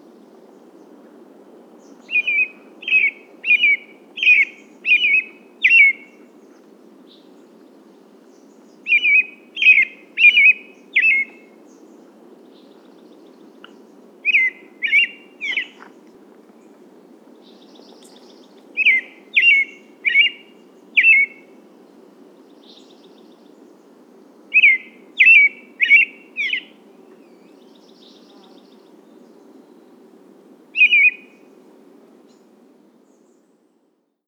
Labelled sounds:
American Robin (Turdus migratorius)
- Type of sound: song